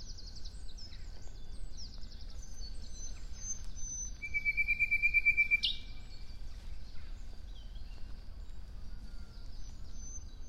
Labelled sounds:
Thrush Nightingale (Luscinia luscinia)
- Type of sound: song